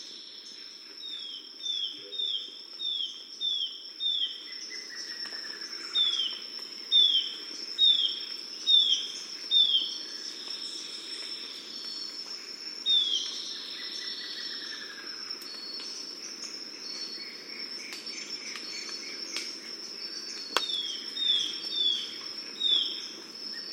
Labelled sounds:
Alagoas Antwren (Myrmotherula snowi)
- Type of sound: song
- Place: Murici Serra de Ouro, Alagoas, Brazil
- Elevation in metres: 480
- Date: 2017-03-10 07:00
- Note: same bird as XC415033